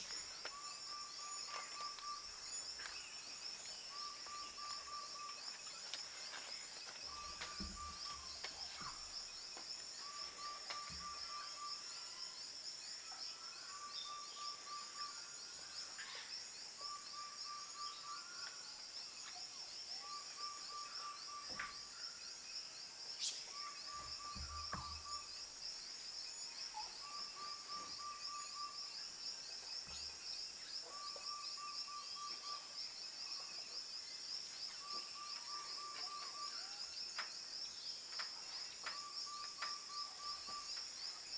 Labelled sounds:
White-spotted Flufftail (Sarothrura pulchra)